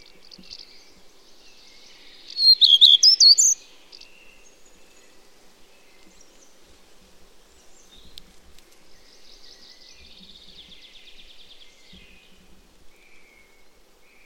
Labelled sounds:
Common Redstart (Phoenicurus phoenicurus)